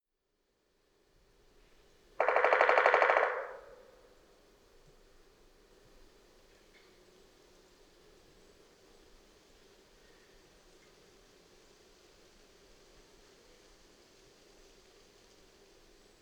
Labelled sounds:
Eurasian Three-toed Woodpecker (Picoides tridactylus)
- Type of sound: drumming, contact call
- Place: Isklinten, Sävar, Västerbotten, Sweden
- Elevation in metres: 300
- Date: 2022-07-09 06:32